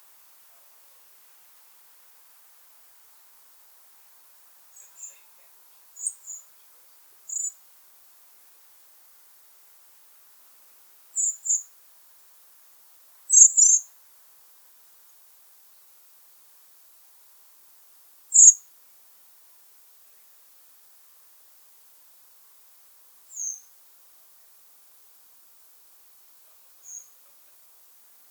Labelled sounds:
Common Blackbird (Turdus merula)
- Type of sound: flight call, nocturnal flight call
- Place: Arnhem, Arnhem, Gelderland, Netherlands
- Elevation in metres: 10
- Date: 2019-10-14 21:19
- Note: including a few double calls